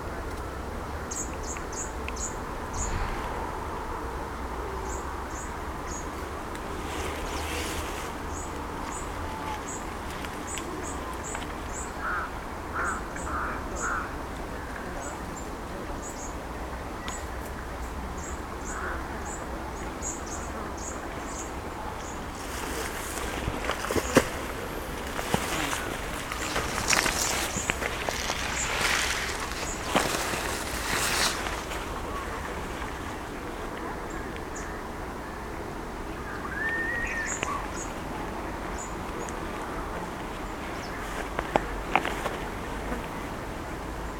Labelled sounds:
Greenish Warbler (Phylloscopus trochiloides)
- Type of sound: begging call